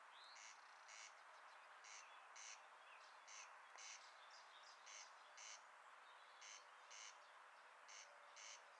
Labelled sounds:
Corn Crake (Crex crex)
- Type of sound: song
- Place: Uitkijktoren Dijlevallei (near Oud-Heverlee), Vlaams-Brabant, Vlaanderen, Belgium
- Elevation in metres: 20
- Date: 2018-05-15 10:00